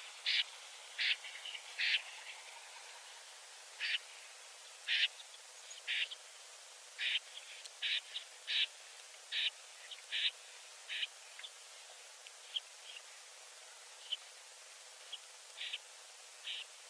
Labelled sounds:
Common Snipe (Gallinago gallinago)
- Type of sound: call